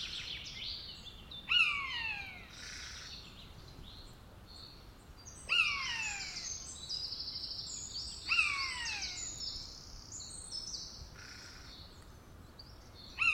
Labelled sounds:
Common Buzzard (Buteo buteo)
- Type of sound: call